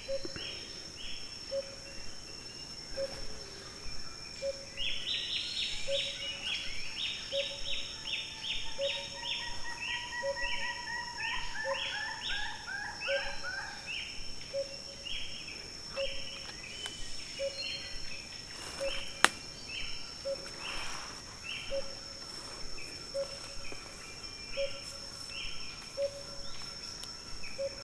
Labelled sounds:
Yellow-billed Barbet (Trachyphonus purpuratus)
- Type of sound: song